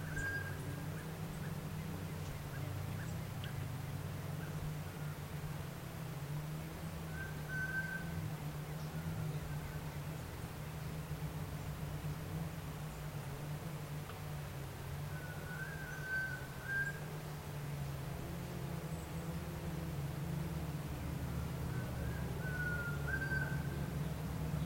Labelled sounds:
Chestnut-crowned Antpitta (Grallaria ruficapilla)
- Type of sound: song